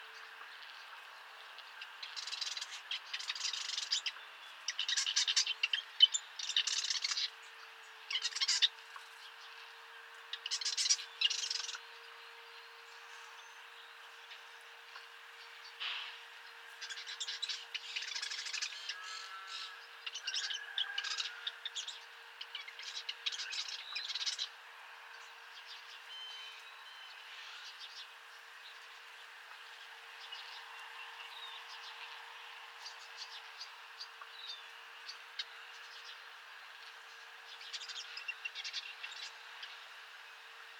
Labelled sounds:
Marsh Wren (Cistothorus palustris)
- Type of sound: song
- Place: Iztapalapa (near Ciudad de México), Ciudad de México, Mexico
- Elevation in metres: 2200
- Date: 2022-10-10 10:07